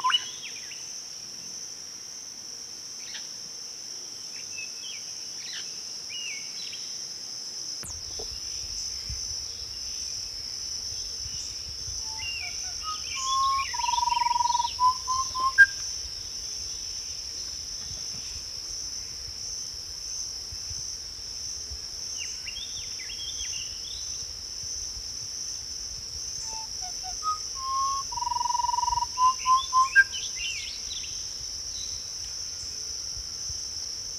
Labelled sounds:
Rufous-and-white Wren (Thryophilus rufalbus)
- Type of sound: song